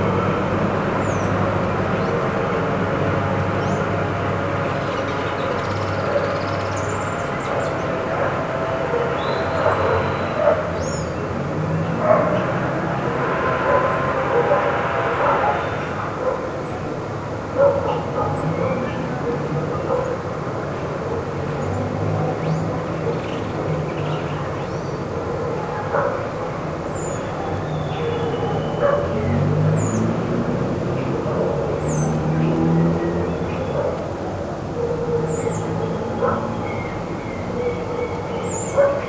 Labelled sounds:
Yellow-winged Tanager (Thraupis abbas)
- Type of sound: song